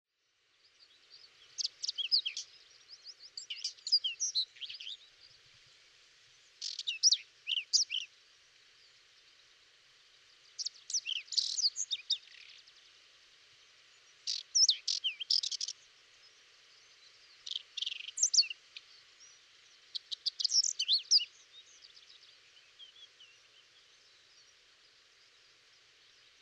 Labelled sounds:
Whinchat (Saxicola rubetra)
- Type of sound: song
- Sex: male
- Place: El Puerto, Somiedo, Asturies, Spain
- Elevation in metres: 1500
- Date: 2021-04-22 09:30